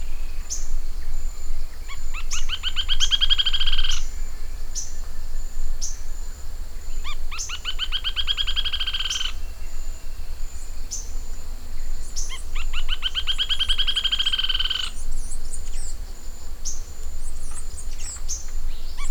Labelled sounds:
Cinereous-breasted Spinetail (Synallaxis hypospodia)
- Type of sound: song
- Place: Estancia San Francisco, Bolivia
- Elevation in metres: 160
- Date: 2015-09-03 08:05
- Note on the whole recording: A presumed pair in shrubby vegetation at the edge of a forest island. Mainly/only one bird vocalizing